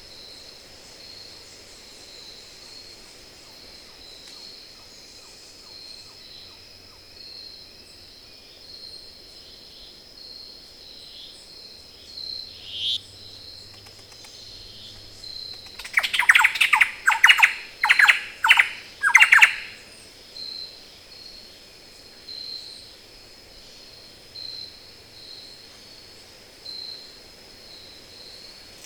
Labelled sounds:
Thrush-like Wren (Campylorhynchus turdinus)